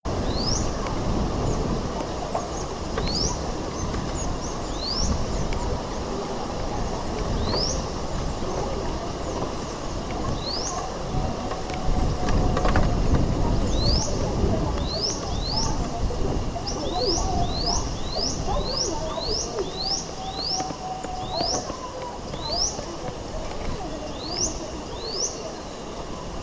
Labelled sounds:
Little Green Sunbird (Anthreptes seimundi)
- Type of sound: call
- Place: Kakum National Park (near Odumase Abrafo), Twifo, Central, Ghana
- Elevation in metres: 150
- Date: 2018-03-20 09:00
- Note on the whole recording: Calling quite well here